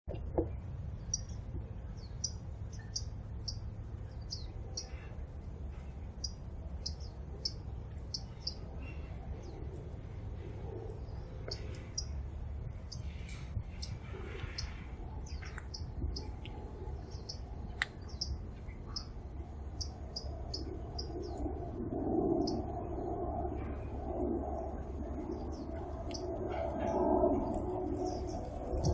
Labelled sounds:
Yellow-streaked Warbler (Phylloscopus armandii)
- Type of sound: call
- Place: Hong Kong, Southern District, Hong Kong Island, China
- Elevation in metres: 240
- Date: 2018-12-17 11:00